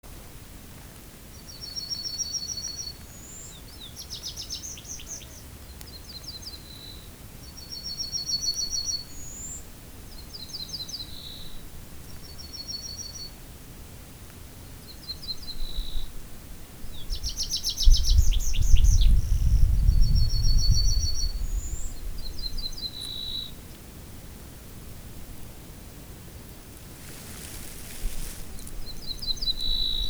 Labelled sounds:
Yellowhammer (Emberiza citrinella)
- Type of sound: song
- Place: Abzelilovskiy rayon, Respublika Bashkortostan, Russian Federation
- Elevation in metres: 420
- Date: 2016-05-06 03:00